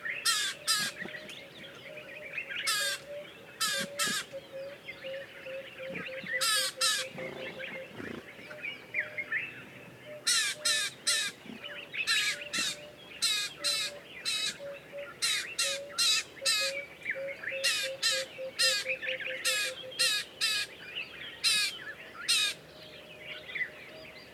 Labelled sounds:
Rattling Cisticola (Cisticola chiniana)
- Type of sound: call